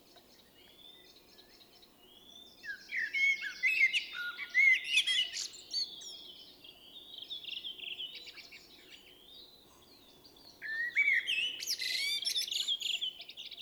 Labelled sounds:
Common Blackbird (Turdus merula)
- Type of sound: song